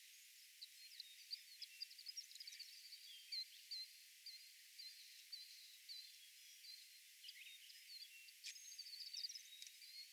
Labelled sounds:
Horned Lark (Eremophila alpestris)
- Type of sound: song
- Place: Townville, Anderson County, South Carolina, United States
- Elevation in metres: 220
- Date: 2016-04-28 12:30
- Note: High pass filter run to remove background noise. Sound of a camera shutter in there. Bird singing in middle of fallow ag field